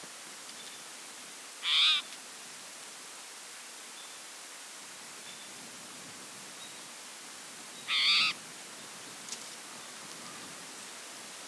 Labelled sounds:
Spotted Towhee (Pipilo maculatus)
- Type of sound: call